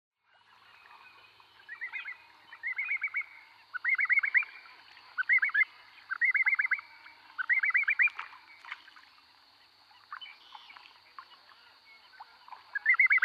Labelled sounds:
Willet (Tringa semipalmata)
- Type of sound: call
- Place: Peacocks Pocket Road, Merritt Island National Wildlife Refuge, Florida, United States
- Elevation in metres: 0
- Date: 2014-04-12 07:51
- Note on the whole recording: a few were on the edge of lagoon, this one called out of view